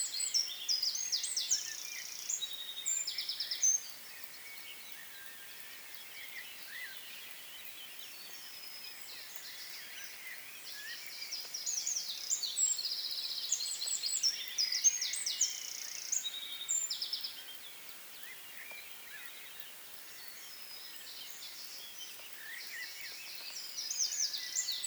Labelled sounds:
Eurasian Wren (Troglodytes troglodytes)
- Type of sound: song